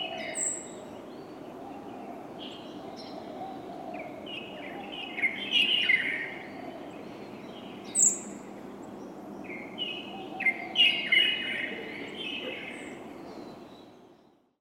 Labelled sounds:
Pale Thrush (Turdus pallidus)
- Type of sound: call